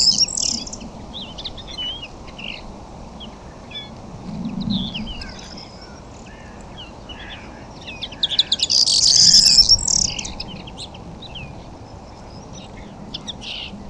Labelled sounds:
Corn Bunting (Emberiza calandra)
- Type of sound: song